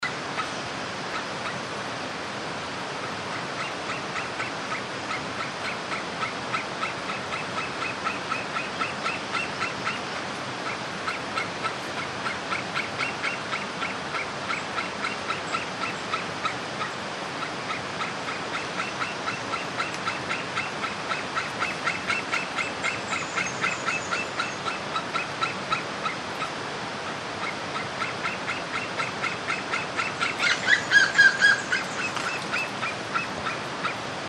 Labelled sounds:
Andean Guan (Penelope montagnii)
- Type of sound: song
- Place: Azuay, Ecuador
- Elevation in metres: 3100
- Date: 2014-11-12 09:00